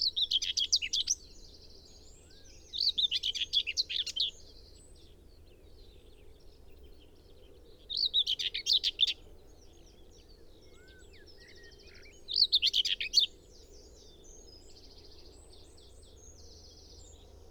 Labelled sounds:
Common Whitethroat (Curruca communis)
- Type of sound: song